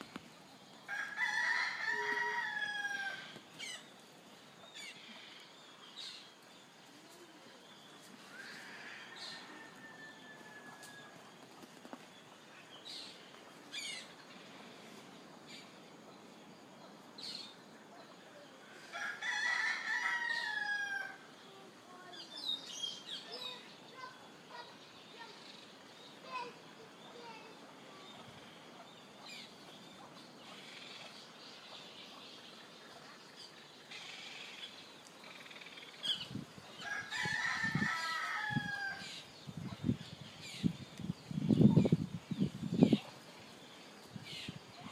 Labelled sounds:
Atoll Starling (Aplonis feadensis)
- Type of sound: call
- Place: Tench, Papua New Guinea
- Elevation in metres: 5
- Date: 2018-08-01 15:00
- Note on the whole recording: Nasal chirps - various seabirds and a rooster in background